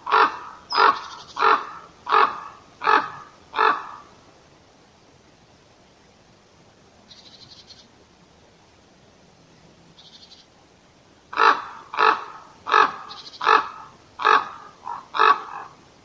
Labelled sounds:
Northern Raven (Corvus corax)
- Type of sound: call